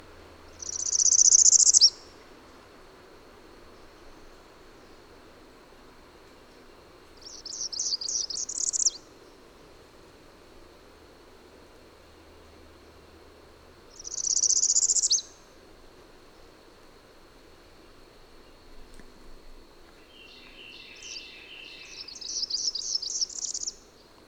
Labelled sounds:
Northern Parula (Setophaga americana)
- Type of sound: song
- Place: Chotawhatchee Water Management Area, Florida, United States
- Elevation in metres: 19
- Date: 2009-03-20 8:30
- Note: Two song types, sung alternately